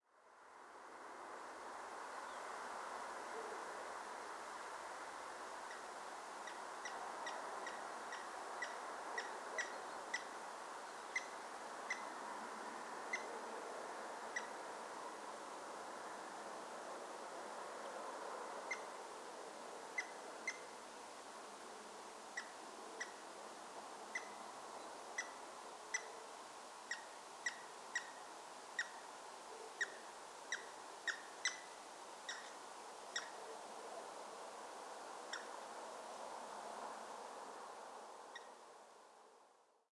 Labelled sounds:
Grey-headed Woodpecker (Picus canus)
- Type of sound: call
- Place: Hällögern; Västerbotten, Sweden
- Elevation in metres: 0
- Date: 2022-10-19 07:30